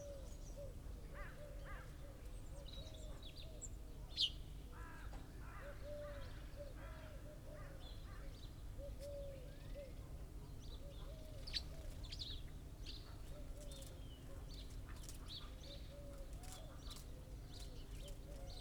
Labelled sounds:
Eurasian Tree Sparrow (Passer montanus)